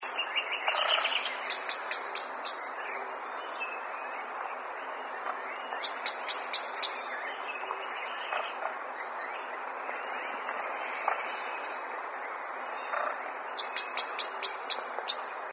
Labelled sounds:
Mottle-cheeked Tyrannulet (Phylloscartes ventralis)
- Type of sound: call
- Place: Alarachi, Tarija, Bolivia
- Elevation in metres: 1100
- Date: 2004-02-09 8:17